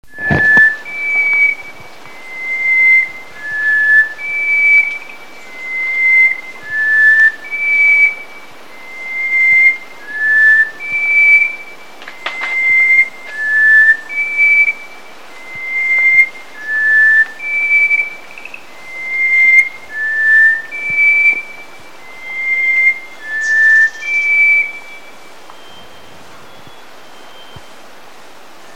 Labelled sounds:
Chestnut-breasted Wren (Cyphorhinus thoracicus)
- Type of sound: song
- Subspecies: dichrous
- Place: Pacific slope below P. N. Munchique, Cauca, Colombia
- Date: 1997-10-10 00:00
- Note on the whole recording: same bird as nr.7849